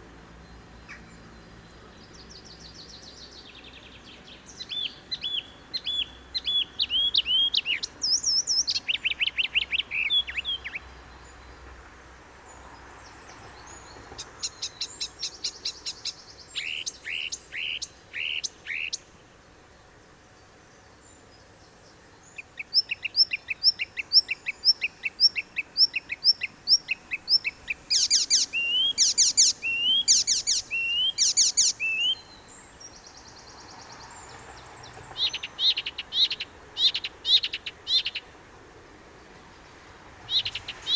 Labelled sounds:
Icterine Warbler (Hippolais icterina)
- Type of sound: song